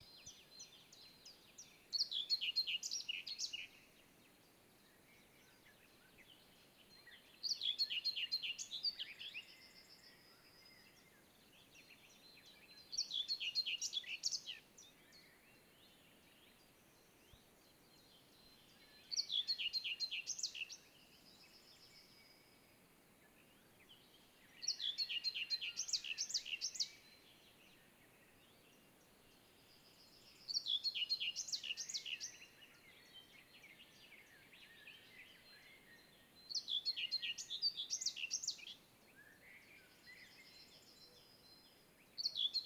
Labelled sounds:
Common Whitethroat (Curruca communis)
- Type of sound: song
- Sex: male
- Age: adult
- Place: Bradziacin, Malarycki rajon, Brest Region, Belarus
- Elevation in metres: 160
- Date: 2016-06-13 06:48